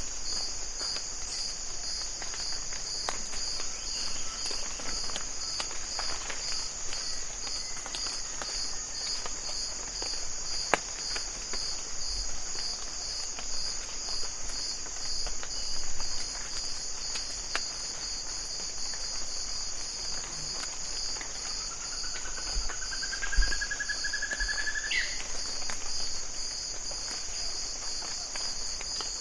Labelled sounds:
Greyish Mourner (Rhytipterna simplex)
- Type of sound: song